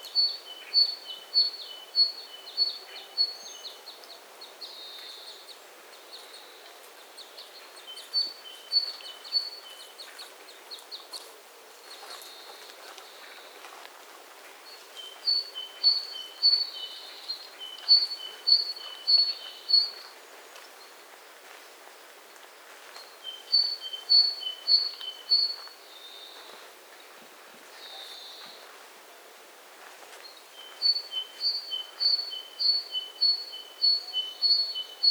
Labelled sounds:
Forest Wagtail (Dendronanthus indicus)
- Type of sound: song